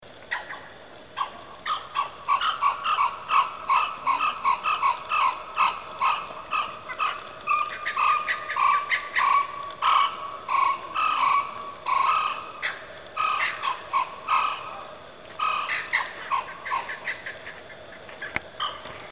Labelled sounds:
Blue-winged Kookaburra (Dacelo leachii)
- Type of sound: song
- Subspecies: leachii
- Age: adult
- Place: Kakadu, West Arnhem Shire, Northern Territory, Australia
- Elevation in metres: 50
- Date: 2014-08-11 17:30
- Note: Pair duetting after sunset